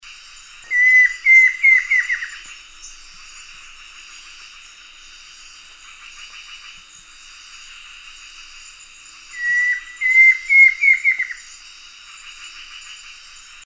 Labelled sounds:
Hook-billed Kingfisher (Melidora macrorrhina)
- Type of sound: song
- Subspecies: jobiensis
- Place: Nimbokrang, Papua, New Guinea, Indonesia
- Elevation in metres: 50
- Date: 2009-07-07 05:30